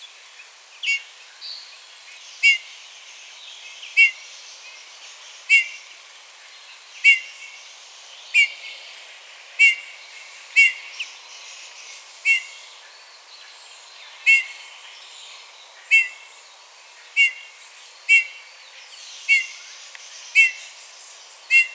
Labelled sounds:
Eurasian Bullfinch (Pyrrhula pyrrhula)
- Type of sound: alarm call, call, song
- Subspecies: pyrrhula
- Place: Włodawa (near Wlodawa), włodawski, lubelskie, Poland
- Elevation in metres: 170
- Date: 2019-03-20 09:00